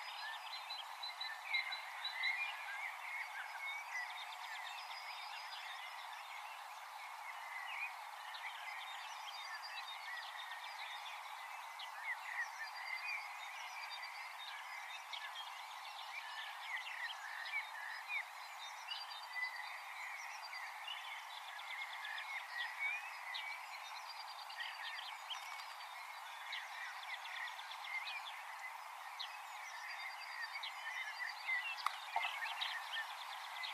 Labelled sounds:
Great Tit (Parus major)
- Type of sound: song